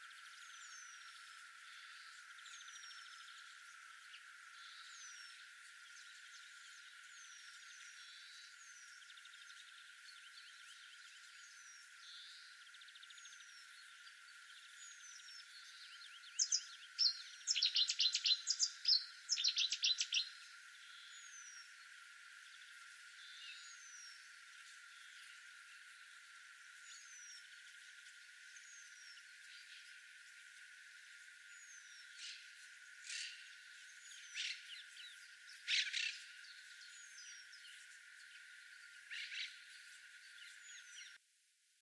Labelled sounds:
Eurasian Penduline Tit (Remiz pendulinus)
- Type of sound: call